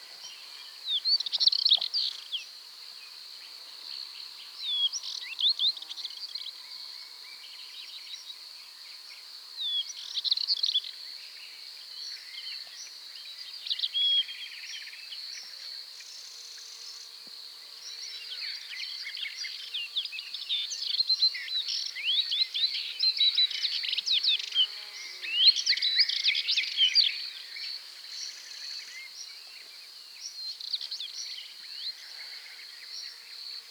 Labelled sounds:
Spectacled Warbler (Curruca conspicillata)
- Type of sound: flight call, song
- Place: Puimoisson, Alpes-de-Haute-Provence, Provence-Alpes-Côte d'Azur, France
- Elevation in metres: 650
- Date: 2018-06-17 06:30